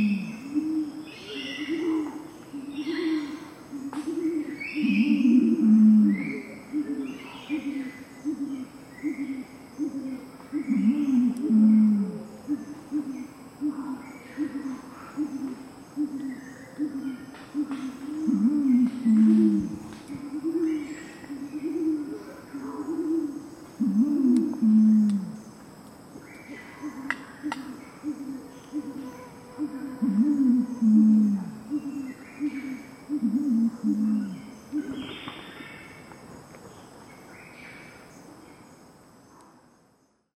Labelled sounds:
Pinon's Imperial Pigeon (Ducula pinon)
- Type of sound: song